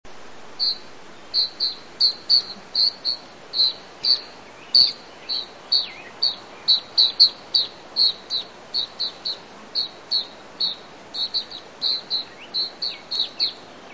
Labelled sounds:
Canyon Wren (Catherpes mexicanus)
- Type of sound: call
- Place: Sheelite Canyon, Huachuca Mtns, Arizona, United States
- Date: 1992-06-23